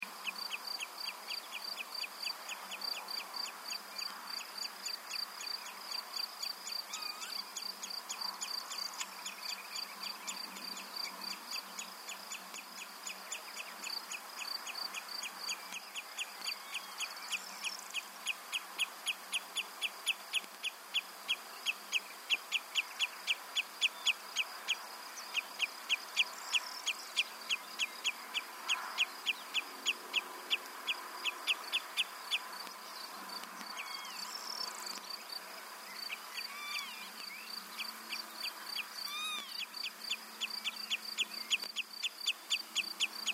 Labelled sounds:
Common Redshank (Tringa totanus)
- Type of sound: alarm call
- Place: Longeville-sur-Mer, Vendée, Pays de la Loire, France
- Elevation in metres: 0
- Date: 2015-05-25 11:00